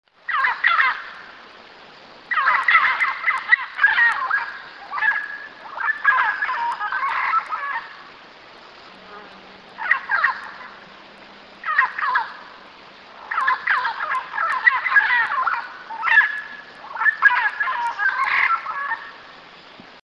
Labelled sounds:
Red-browed Amazon (Amazona rhodocorytha)
- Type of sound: call, song
- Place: Reserva Natural da Vale - Linhares, Espirito Santo, Brazil
- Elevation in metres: 50
- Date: 2009-01-22 18:20
- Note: in the canopy of threes at 30 m